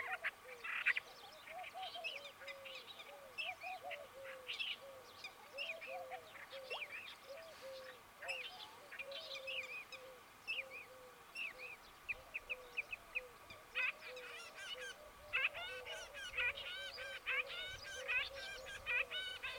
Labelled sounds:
Basra Reed Warbler (Acrocephalus griseldis)
- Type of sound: song